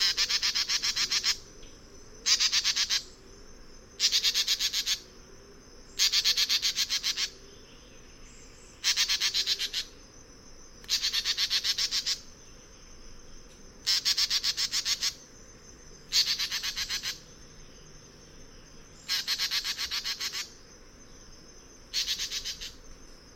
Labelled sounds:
Malagasy Paradise Flycatcher (Terpsiphone mutata)
- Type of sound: call